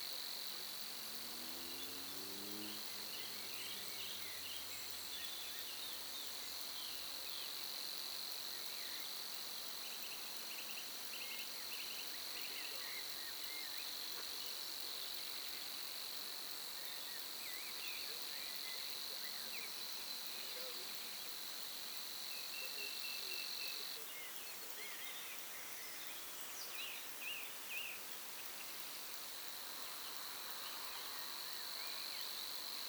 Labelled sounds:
Savi's Warbler (Locustella luscinioides)